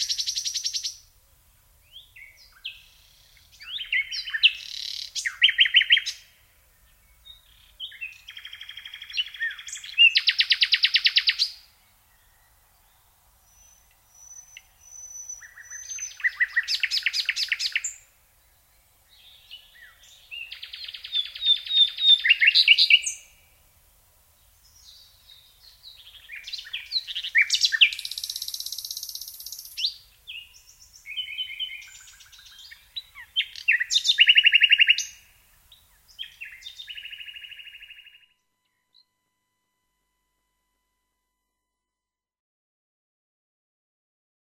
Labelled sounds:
Common Nightingale (Luscinia megarhynchos)
- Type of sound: song